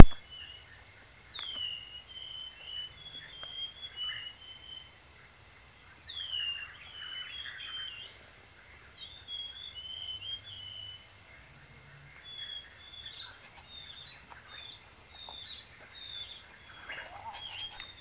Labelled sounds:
Forest Robin (Stiphrornis erythrothorax)
- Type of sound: song
- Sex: male
- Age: adult
- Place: Atewa Ridge, Ghana
- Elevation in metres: 600
- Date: 2021-10-30 08:30